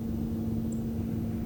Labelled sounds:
Song Thrush (Turdus philomelos)
- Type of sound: flight call, nocturnal flight call
- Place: Arrondissement de Carpentras (near Bédoin), Vaucluse, Provence-Alpes-Côte d'Azur, France
- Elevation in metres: 340
- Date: 2024-02-17 06:00